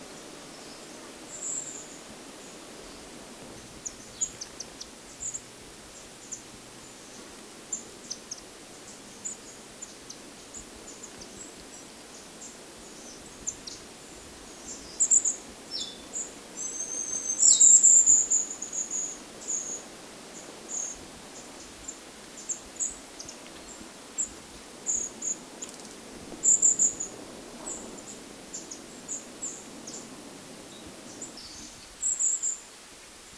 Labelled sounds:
Yellow-browed Tit (Sylviparus modestus)
- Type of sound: call
- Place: Lalitpur (near Godawari), Bagmati, Central Development Region, Nepal
- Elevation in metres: 1900
- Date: 2000-11-24 12:00
- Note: Small party in middle storey, on forested slope at 2000m